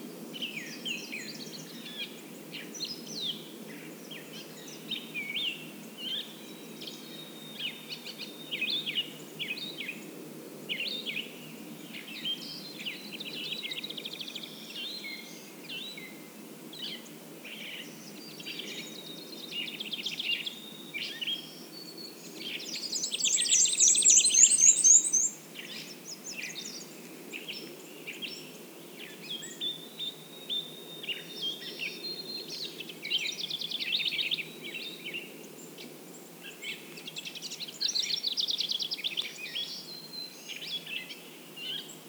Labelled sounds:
Black-and-white Warbler (Mniotilta varia)